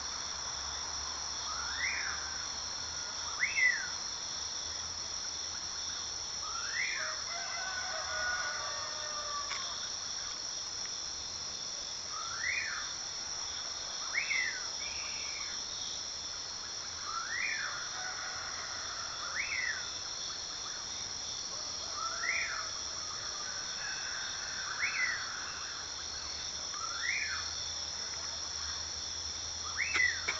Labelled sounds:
Pauraque (Nyctidromus albicollis)
- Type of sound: song